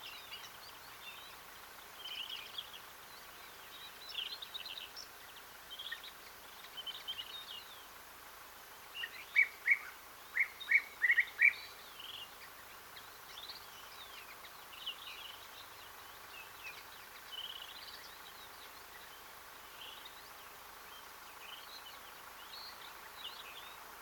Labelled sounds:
European Bee-eater (Merops apiaster)